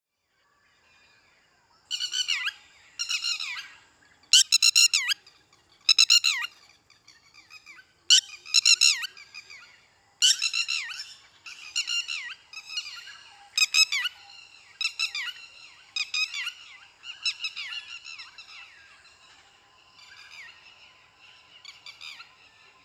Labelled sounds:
Red-wattled Lapwing (Vanellus indicus)
- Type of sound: call
- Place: Wildlife Institute of India Campus, Uttarakhand, India
- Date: 2019-04-12 17:59